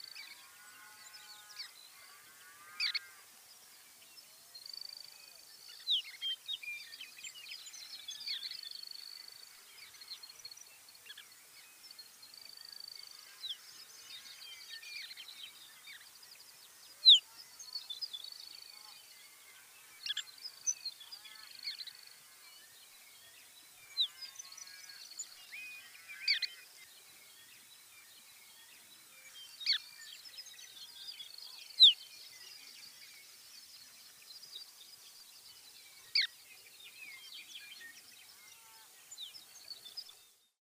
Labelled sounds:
Chestnut-collared Longspur (Calcarius ornatus)